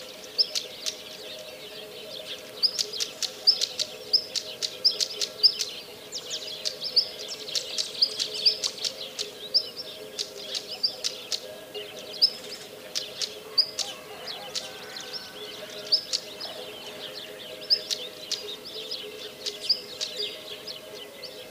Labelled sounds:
European Stonechat (Saxicola rubicola)
- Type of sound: call
- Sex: male
- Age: adult
- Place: Campiña Sur (near Llera), Badajoz, Extremadura, Spain
- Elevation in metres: 380
- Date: 2020-05-29 08:00